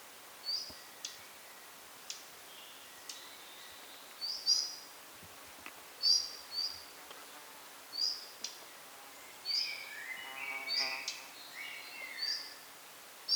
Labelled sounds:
Semicollared Flycatcher (Ficedula semitorquata)